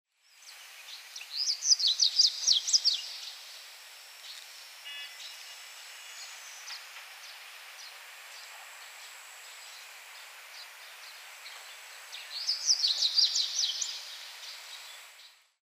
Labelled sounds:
Striolated Bunting (Emberiza striolata)
- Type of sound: song
- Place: Wadi Shab, Oman
- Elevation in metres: 50
- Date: 2012-12-17 09:45